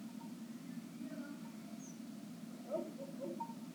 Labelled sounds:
Tree Pipit (Anthus trivialis)
- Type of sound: nocturnal flight call
- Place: Finca Suertetierra, Spain
- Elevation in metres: 110
- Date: 2020-03-27 02:00
- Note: NocMig Session